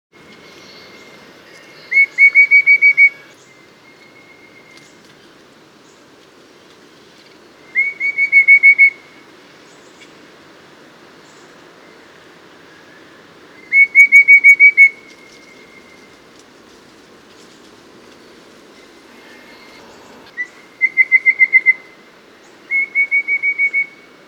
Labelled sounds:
Golden Babbler (Cyanoderma chrysaeum)
- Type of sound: song
- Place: Mang Canh, Kon Tum Province, Vietnam
- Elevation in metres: 1200
- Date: 2013-01-09 09:50